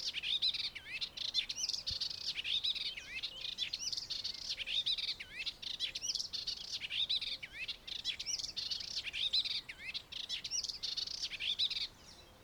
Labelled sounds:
Melodious Warbler (Hippolais polyglotta)
- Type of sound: song